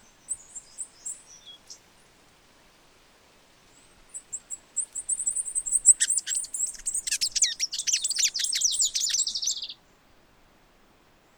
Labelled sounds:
Black-headed Hemispingus (Pseudospingus verticalis)
- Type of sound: song